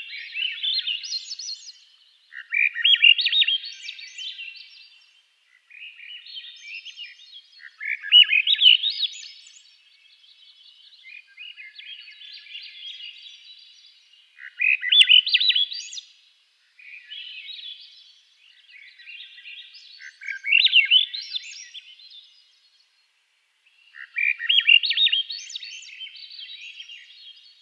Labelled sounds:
Swainson's Thrush (Catharus ustulatus)
- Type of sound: song